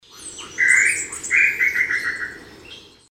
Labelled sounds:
Tataupa Tinamou (Crypturellus tataupa)
- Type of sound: song
- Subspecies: tataupa
- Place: 6km north of Perequê, RJ, Brazil
- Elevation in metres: 50
- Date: 2001-09-10 10:03
- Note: Overgrown banana plantation